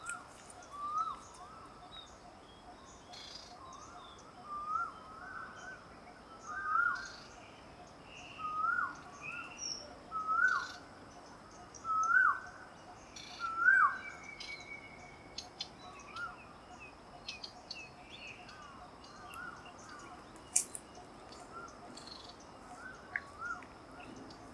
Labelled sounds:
Thick-billed Warbler (Arundinax aedon)
- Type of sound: call
- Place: Yan Nawa (near Bangkok), Sathon, Krung Thep Maha Nakhon, Thailand
- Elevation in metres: 0
- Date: 2023-11-19 06:54